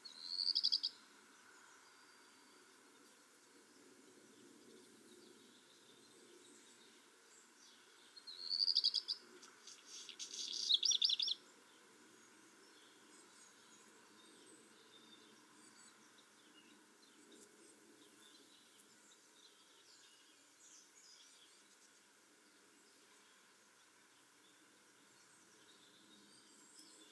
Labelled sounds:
Black Redstart (Phoenicurus ochruros)
- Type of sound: song